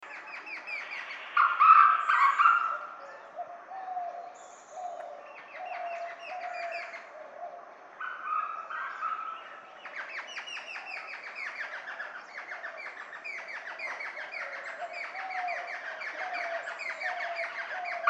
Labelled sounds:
Grey Junglefowl (Gallus sonneratii)
- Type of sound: song
- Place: nr Mudumalai, Mel Kamanahalli, Chamarajanagar, Karnataka, India
- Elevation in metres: 900
- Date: 2016-02-08 07:33